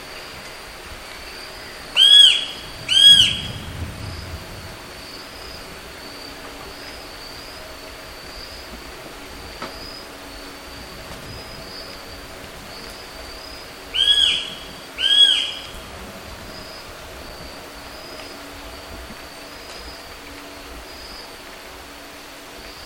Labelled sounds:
Banded Woodpecker (Chrysophlegma miniaceum)
- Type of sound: call